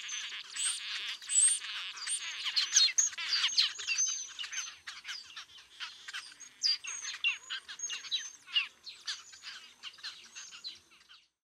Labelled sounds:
Taveta Weaver (Ploceus castaneiceps)
- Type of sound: song